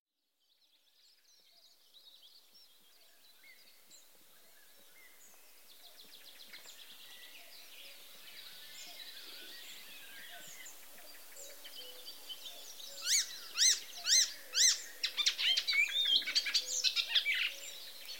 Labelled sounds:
Icterine Warbler (Hippolais icterina)
- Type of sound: song
- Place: Suure-Jaani Parish, Viljandi maakond, Estonia
- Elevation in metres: 30
- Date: 2017-05-14 06:30